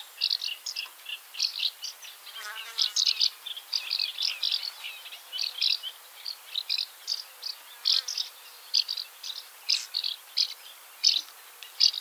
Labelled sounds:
Common House Martin (Delichon urbicum)